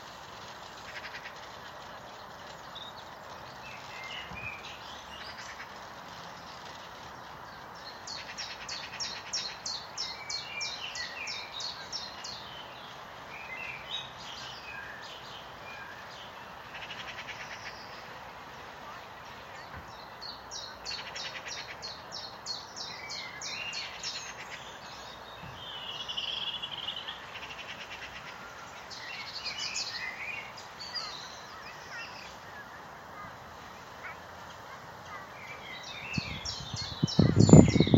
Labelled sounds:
Common Chiffchaff (Phylloscopus collybita)
- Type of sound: song